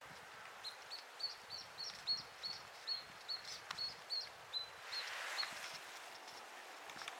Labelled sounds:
Pygmy Nuthatch (Sitta pygmaea)
- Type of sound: call
- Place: Lake Hemet campground, Riverside County, California, United States
- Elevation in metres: 1300
- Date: 2016-02-18 16:40
- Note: Recording spliced and edited with Wavepad Sound Editor (NCH software)